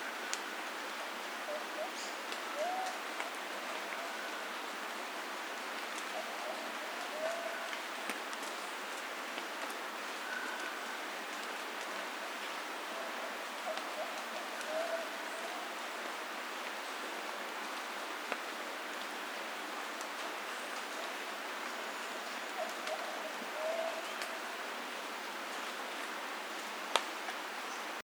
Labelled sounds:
Plumbeous Pigeon (Patagioenas plumbea)